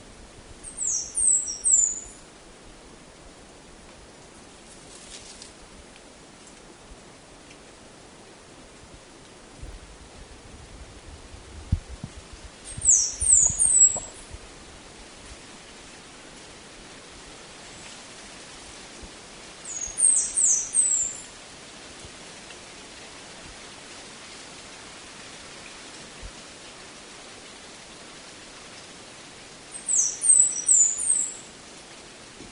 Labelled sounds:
Orange-billed Sparrow (Arremon aurantiirostris)
- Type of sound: song
- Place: Bilam Creek, Pearl Lagoon, Nicaragua
- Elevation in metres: 10
- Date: 2012-08-03 08:00
- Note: Moving around in a low second growth with other birds